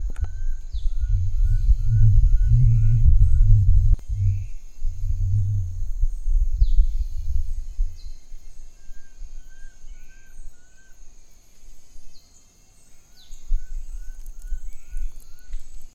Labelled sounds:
Fasciated Antshrike (Cymbilaimus lineatus)
- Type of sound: song
- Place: RNA Arrierito Antioqueño, Anorí, Antioquia, Colombia
- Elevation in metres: 1800
- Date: 2017-04-06 16:30